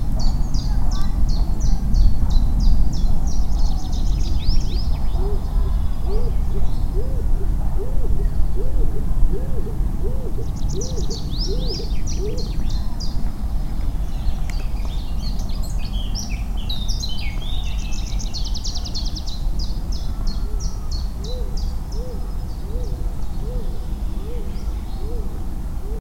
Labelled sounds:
Eurasian Blackcap (Sylvia atricapilla)
- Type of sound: song